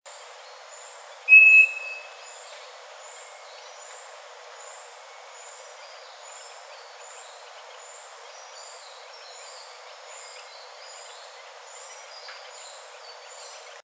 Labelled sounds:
Sumatran Wren-Babbler (Napothera albostriata)
- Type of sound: call
- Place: Sumatra, Gunung Kerinci, Indonesia
- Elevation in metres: 2000
- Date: 2018-07-06 10:00